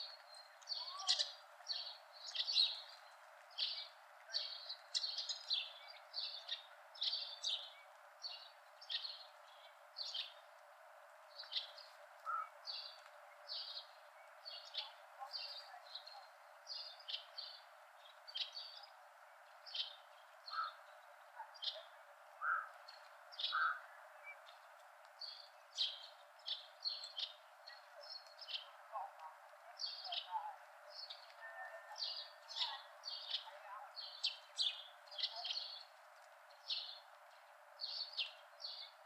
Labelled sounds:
Eurasian Tree Sparrow (Passer montanus)